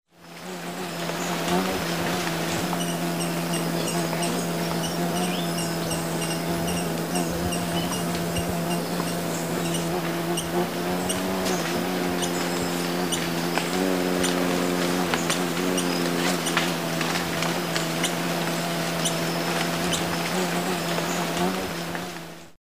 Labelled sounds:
Purple-throated Woodstar (Philodice mitchellii)
- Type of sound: wing hum
- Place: Pichincha: Mindo area, Ecuador
- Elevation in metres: 1400